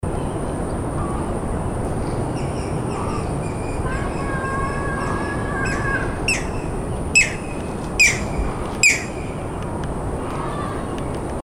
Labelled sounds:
Striated Heron (Butorides striata)
- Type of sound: flight call
- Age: adult
- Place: Eco Lake, Singapore Botanic Gardens, Singapore
- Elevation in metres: 10
- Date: 2019-11-21 18:00
- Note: The striated heron flew in from distance, calling while flying. It eventually landed about 15 metres in front of the recordist